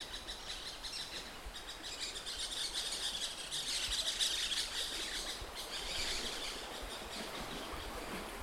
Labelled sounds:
Pfrimer's Parakeet (Pyrrhura pfrimeri)
- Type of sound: song
- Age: adult
- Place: Parque Estadual de Terra Ronca, Brazil
- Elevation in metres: 650
- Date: 2023-05-11 08:30